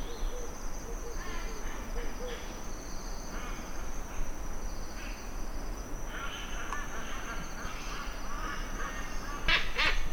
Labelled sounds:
Silvery-cheeked Hornbill (Bycanistes brevis)
- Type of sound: call